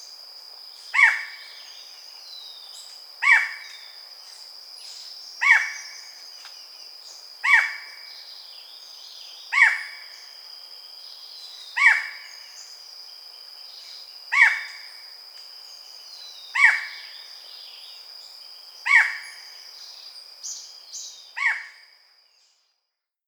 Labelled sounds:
Barred Forest Falcon (Micrastur ruficollis)
- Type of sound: call